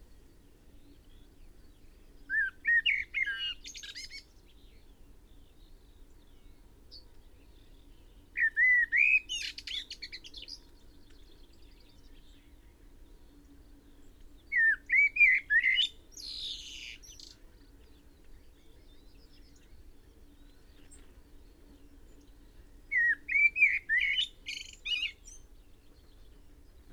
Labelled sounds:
Common Blackbird (Turdus merula)
- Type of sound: song